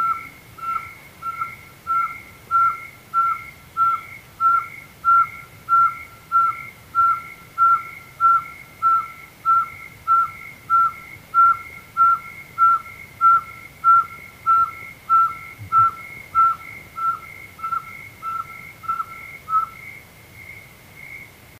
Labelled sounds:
Yungas Pygmy Owl (Glaucidium bolivianum)
- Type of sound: song